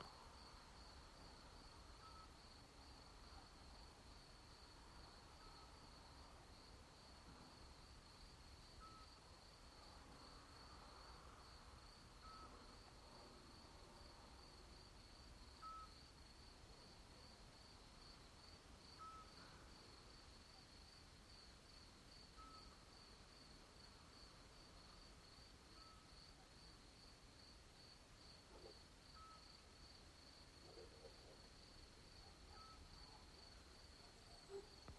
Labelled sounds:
Eurasian Scops Owl (Otus scops)
- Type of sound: song
- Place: Arrondissement de Langon (near Mongauzy), Gironde, Nouvelle-Aquitaine, France
- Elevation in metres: 40
- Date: 2022-05-27 22:00